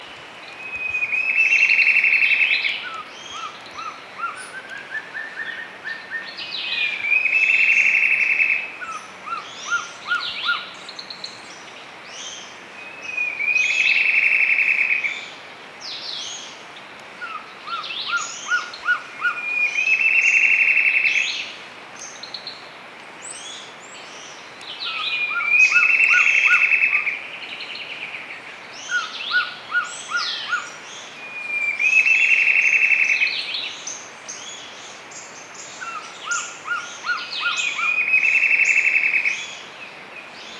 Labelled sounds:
Curve-billed Scythebill (Campylorhamphus procurvoides)
- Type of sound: song
- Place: Lower escalera, Bolivar, Venezuela
- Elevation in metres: 200
- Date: 2002-08-02 10:00
- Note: ID certainty 100%. (Archiv. tape 158 side B track 6 seq. B)